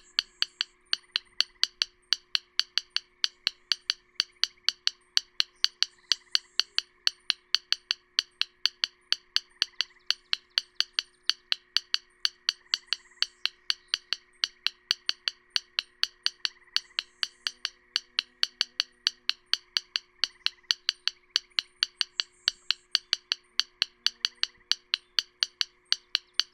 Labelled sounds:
Yellow Rail (Coturnicops noveboracensis)
- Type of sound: song